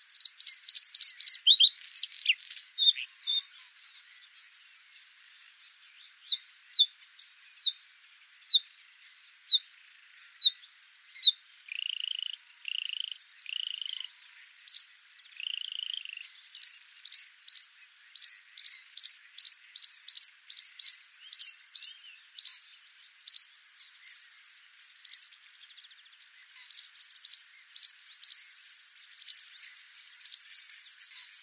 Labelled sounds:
Bluethroat (Luscinia svecica)
- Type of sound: song